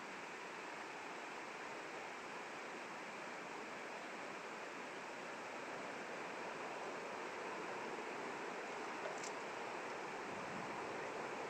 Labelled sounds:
Black Grouse (Lyrurus tetrix)
- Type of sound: song